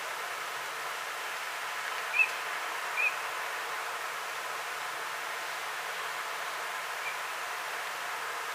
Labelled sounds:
Eurasian Teal (Anas crecca)
- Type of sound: nocturnal flight call
- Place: Montpellier, Hérault, Occitanie, France
- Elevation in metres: 40
- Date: 2023-03-28 22:19